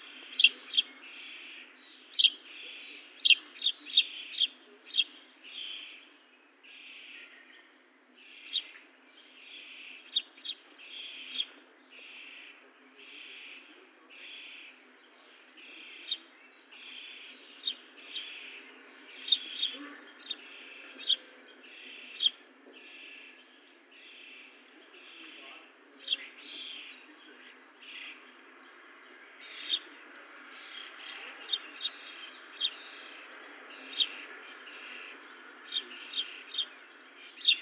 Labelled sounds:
House Sparrow (Passer domesticus)